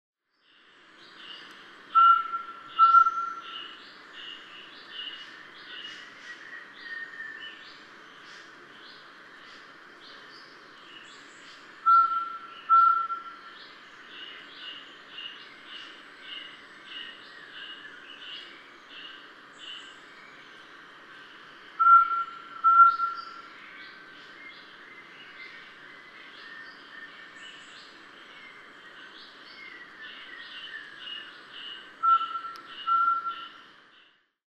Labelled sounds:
Mountain Scops Owl (Otus spilocephalus)
- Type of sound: song
- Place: Mount Kinabalu lower slopes, Sabah, Borneo, Malaysia
- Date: 2017-02-05 05:45